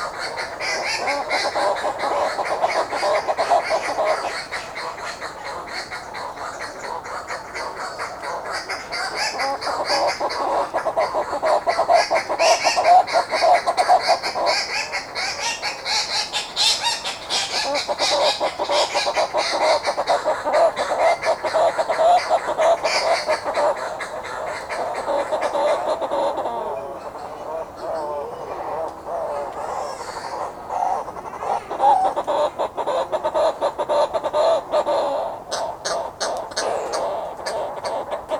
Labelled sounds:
Broad-billed Prion (Pachyptila vittata)